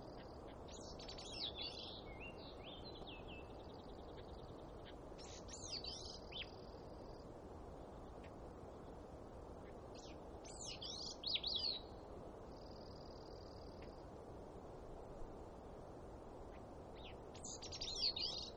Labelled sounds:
Grey-cheeked Thrush (Catharus minimus)
- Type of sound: song